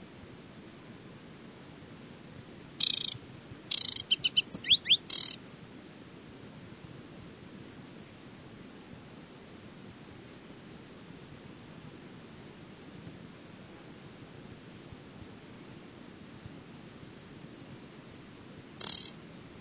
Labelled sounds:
Aquatic Warbler (Acrocephalus paludicola)
- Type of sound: song